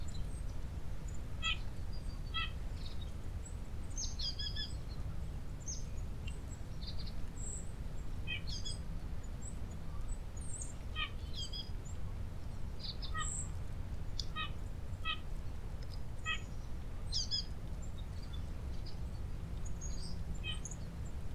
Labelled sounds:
Brown-headed Nuthatch (Sitta pusilla)
- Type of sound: call
- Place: North Carolina (near Durham), Durham County, North Carolina, United States
- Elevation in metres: 90
- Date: 2017-01-14 09:30